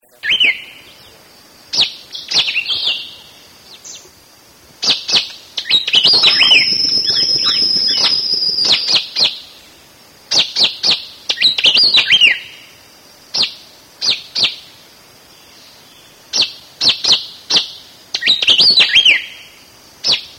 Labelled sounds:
Russet-capped Tesia (Tesia everetti)
- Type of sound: song
- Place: Flores, Indonesia